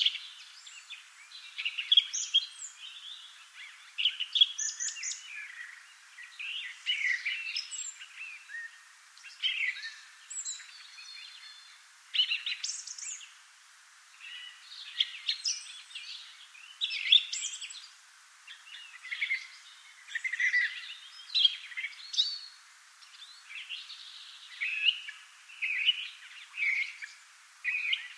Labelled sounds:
Song Thrush (Turdus philomelos)
- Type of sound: song